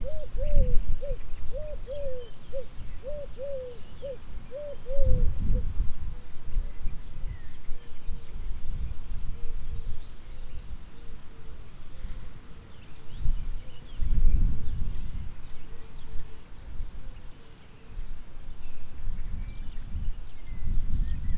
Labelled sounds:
Eurasian Collared Dove (Streptopelia decaocto)
- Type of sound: song
- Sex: male
- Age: adult
- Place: Paul da Pedreira do Cabo Da Praia, Praia da Vitória, Azores, Portugal
- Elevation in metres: 0
- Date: 2023-07-16 17:16